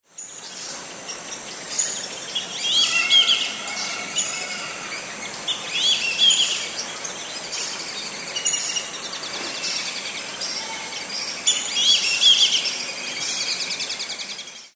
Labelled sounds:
Black-bellied Whistling Duck (Dendrocygna autumnalis)
- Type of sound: call
- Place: Parque Consotá, Pereira, Risaralda, Colombia
- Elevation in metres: 1200
- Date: 2019-03-08 17:30